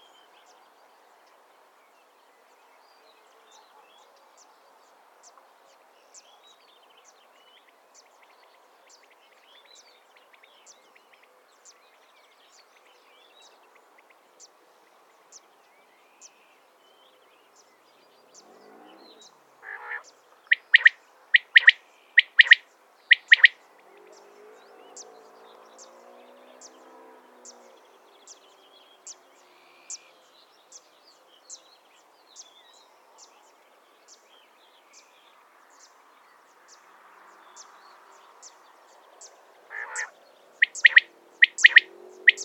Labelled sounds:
Common Quail (Coturnix coturnix)
- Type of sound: song